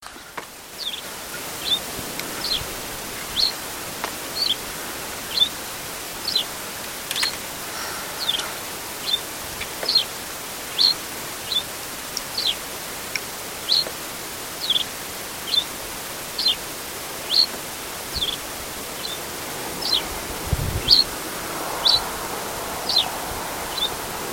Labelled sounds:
Nicholson's Pipit (Anthus nicholsoni)
- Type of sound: call
- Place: Cradock, Stormberg District, Eastern Cape, South Africa
- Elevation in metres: 1500
- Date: 2017-09-23 13:00